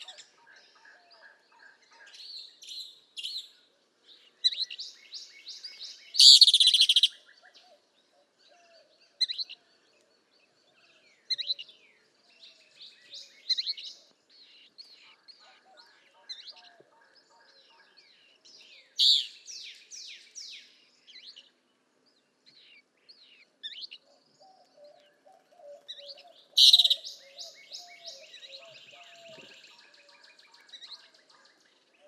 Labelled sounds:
Thick-billed Kingbird (Tyrannus crassirostris)
- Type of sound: call